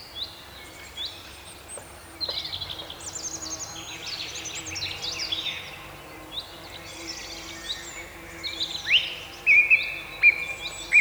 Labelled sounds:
Song Thrush (Turdus philomelos)
- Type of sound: song